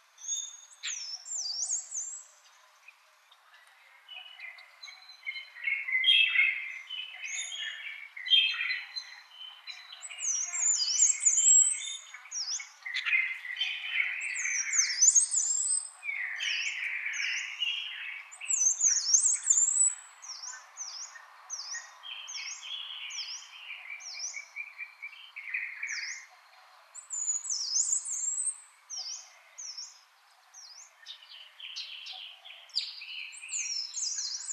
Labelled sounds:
Yellow-browed Warbler (Phylloscopus inornatus)